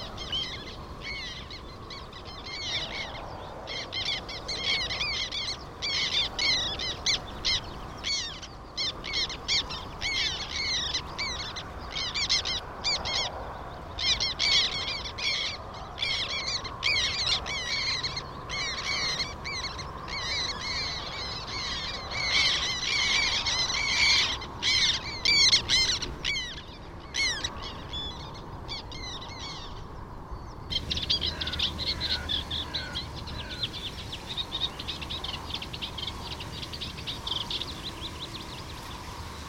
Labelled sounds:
Black Tern (Chlidonias niger)
- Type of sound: call